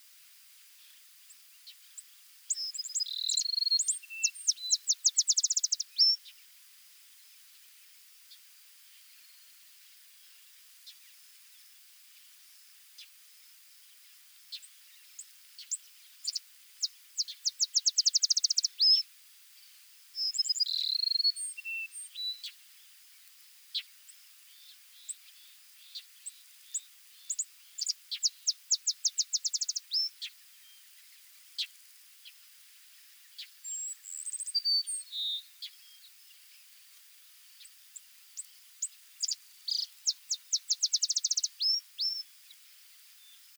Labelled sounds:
Cassin's Sparrow (Peucaea cassinii)
- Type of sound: song